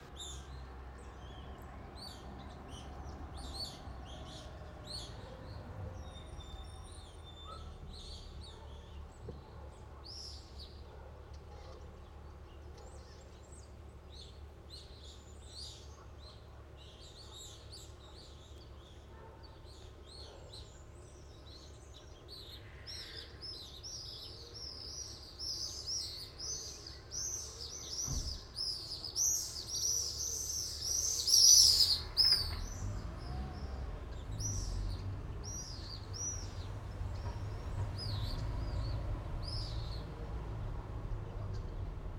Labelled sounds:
Pallid Swift (Apus pallidus)
- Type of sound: song
- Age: adult
- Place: Pau. Alt Empordà, Girona, Catalunya, Spain
- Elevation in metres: 40
- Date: 2020-08-28 08:37
- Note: BIrds calling in the proximity of the breeding colony. Recorded using iPhone and not modified